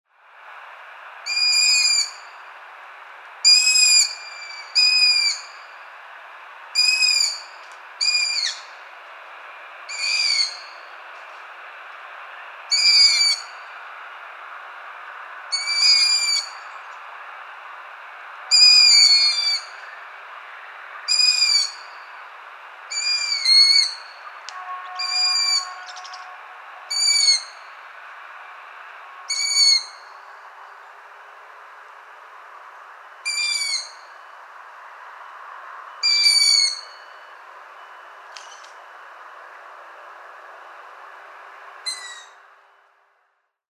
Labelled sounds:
Long-eared Owl (Asio otus)
- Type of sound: begging call
- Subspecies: otus
- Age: juvenile
- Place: Gdańsk Główny (near Gdańsk), Gdańsk, Pomorskie, Poland
- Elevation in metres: 10
- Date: 2021-07-01 23:50